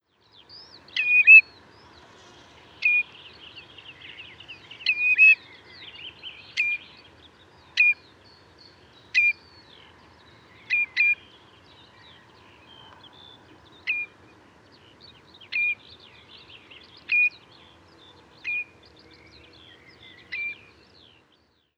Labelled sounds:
Common Redshank (Tringa totanus)
- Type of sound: call
- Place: Degernäs, Umeå, Västerbottens län, Sweden
- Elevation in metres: 10
- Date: 2022-05-30 20:00